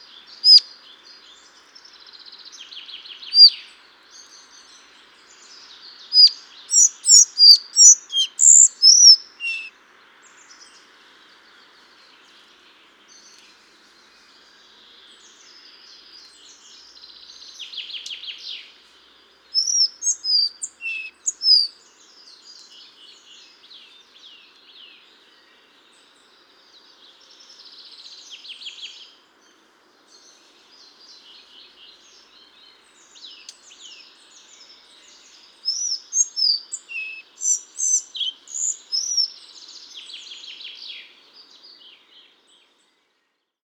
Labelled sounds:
Collared Flycatcher (Ficedula albicollis)